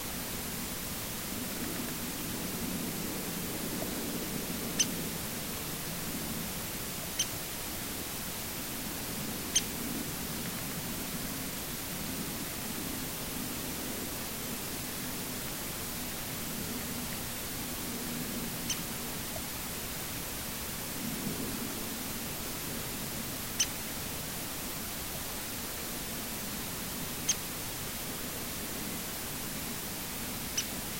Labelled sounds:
Downy Woodpecker (Dryobates pubescens)
- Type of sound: call